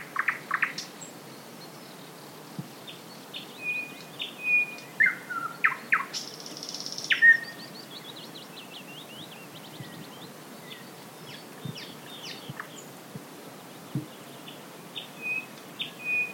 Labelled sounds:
Thrush Nightingale (Luscinia luscinia)
- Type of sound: song